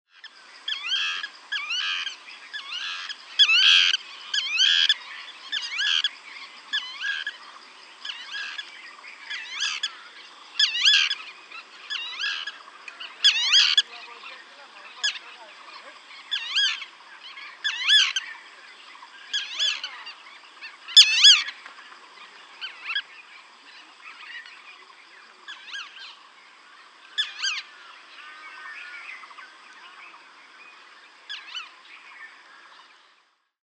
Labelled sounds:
River Tern (Sterna aurantia)
- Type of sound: call
- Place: Nameri area along the river, Assam, India
- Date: 2018-04-06 17:00